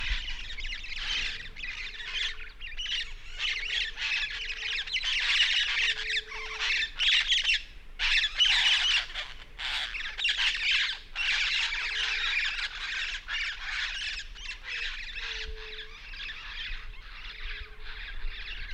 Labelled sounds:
Scaly-headed Parrot (Pionus maximiliani)
- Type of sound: flight call
- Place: Yacuiba (near Villa El Carmen), Gran Chaco, Departamento de Tarija, Bolivia
- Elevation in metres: 500
- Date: 2021-07-11 07:21